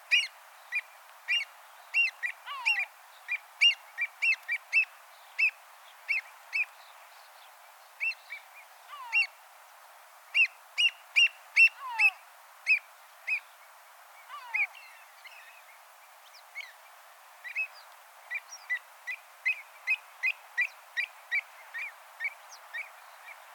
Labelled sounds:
Pied Avocet (Recurvirostra avosetta)